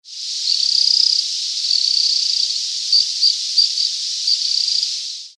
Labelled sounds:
Band-tailed Earthcreeper (Ochetorhynchus phoenicurus)
- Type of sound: song
- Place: Puerto Madryn, Chubut, Argentina
- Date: 2003-11-30